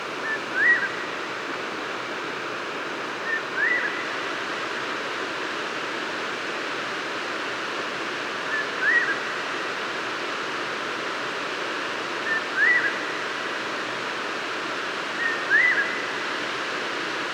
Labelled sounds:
Large Hawk-Cuckoo (Hierococcyx sparverioides)
- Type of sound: song
- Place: Wuling, Taiwan
- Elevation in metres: 1700
- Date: 2020-06-22 04:30
- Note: Noise from nearby stream was included